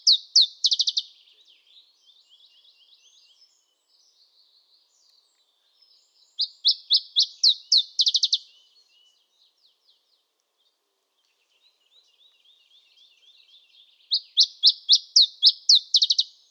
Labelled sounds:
Iberian Chiffchaff (Phylloscopus ibericus)
- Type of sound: song